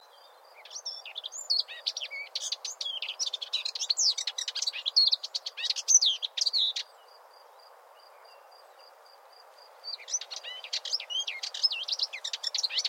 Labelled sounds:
Subalpine Warbler (Sylvia cantillans)
- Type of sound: song
- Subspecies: iberiae
- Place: Leuk, Leuk, Wallis, Switzerland
- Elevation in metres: 1000
- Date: 2017-06-02 20:20
- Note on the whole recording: same ind. as XC373745